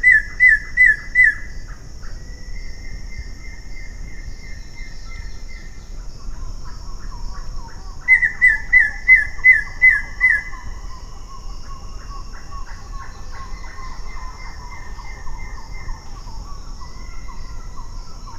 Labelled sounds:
Goeldi's Antbird (Percnostola goeldii)
- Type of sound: song